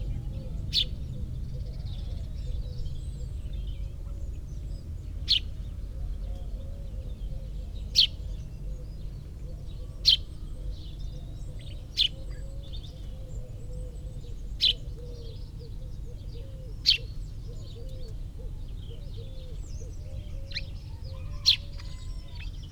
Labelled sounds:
Eurasian Tree Sparrow (Passer montanus)
- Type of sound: call